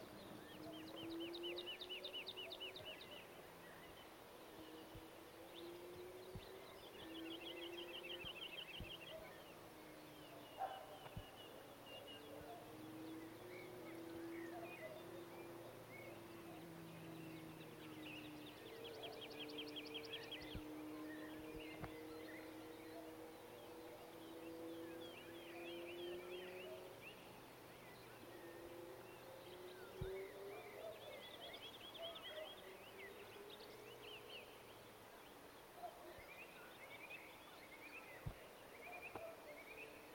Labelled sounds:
Woodlark (Lullula arborea)
- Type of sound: song
- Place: Gmina Krzeszowice (near Psary), chrzanowski, małopolskie, Poland
- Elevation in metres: 420
- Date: 2022-04-09 17:30